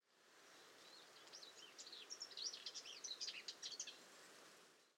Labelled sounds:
Eastern Subalpine Warbler (Curruca cantillans)
- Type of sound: song
- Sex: male
- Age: adult
- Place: Lumbier, Navarre, Navarre, Spain
- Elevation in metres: 460
- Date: 2022-04-13 12:30